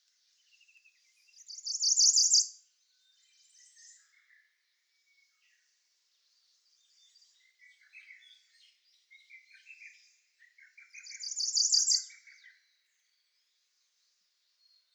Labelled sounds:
Ijima's Leaf Warbler (Phylloscopus ijimae)
- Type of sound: song
- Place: Miyakejima--Tairo-ike, Japan
- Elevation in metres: 20
- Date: 2009-06-08 12:00